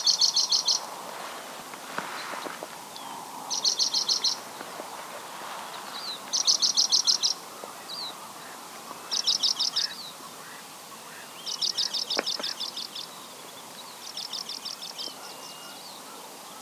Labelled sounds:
African Pipit (Anthus cinnamomeus)
- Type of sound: song